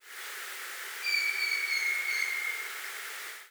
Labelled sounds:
Grey-headed Woodpecker (Picus canus)
- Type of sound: song
- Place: Straumsbukta SNI, Norway
- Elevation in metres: 10
- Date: 2023-09-13 08:00
- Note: Overnight recording